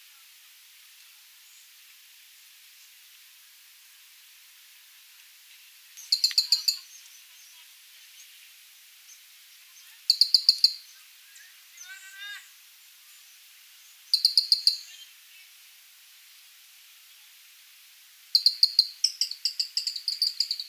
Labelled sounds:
Subdesert Brush Warbler (Nesillas lantzii)
- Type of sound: call
- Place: Ifaty, Atsimo-Andrefana, Toliara Province, Madagascar
- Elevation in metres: 0
- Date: 2018-05-25 11:30
- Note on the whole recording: Single individual calling from low brush on edge of sandy beach about 3 meters away. High pass filter at 2500Hz with 12dB rollover used to reduce ocean and motorboat noises and voices of local fisherman on beach